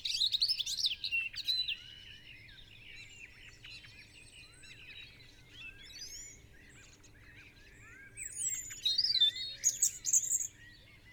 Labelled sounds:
European Robin (Erithacus rubecula)
- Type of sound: song